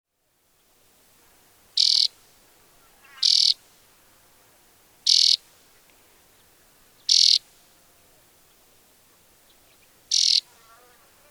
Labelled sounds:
Great Grey Shrike (Lanius excubitor)
- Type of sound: song
- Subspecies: leucopygos
- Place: Mbacke, Diourbel Region, Senegal
- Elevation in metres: 50
- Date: 2018-12-28 18:00
- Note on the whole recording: songs from an adult bird sitting on top of an acacia in open, grazed savanna